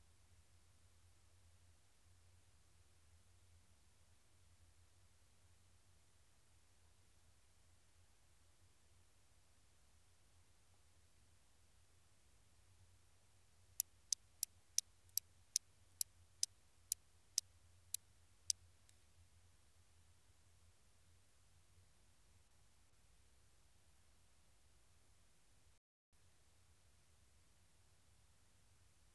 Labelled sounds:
Large Marsh Grasshopper (Stethophyma grossum)
- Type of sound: calling song